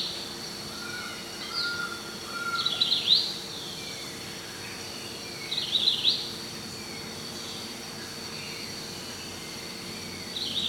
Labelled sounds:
Rufous-naped Greenlet (Pachysylvia semibrunnea)
- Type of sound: song